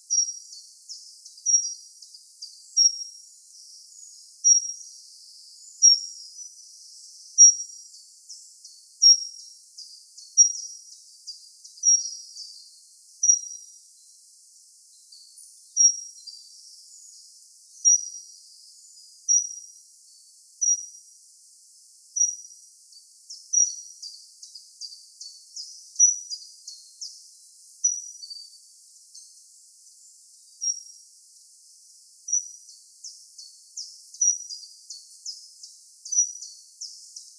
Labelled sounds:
Short-toed Treecreeper (Certhia brachydactyla)
- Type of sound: call
- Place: Montardon, Pyrénées-Atlantiques, Aquitaine, France
- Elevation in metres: 200
- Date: 2013-07-11 10:30
- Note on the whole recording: In the forest